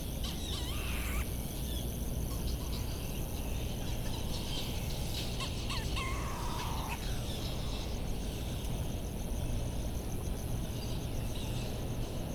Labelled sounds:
Bonin Petrel (Pterodroma hypoleuca)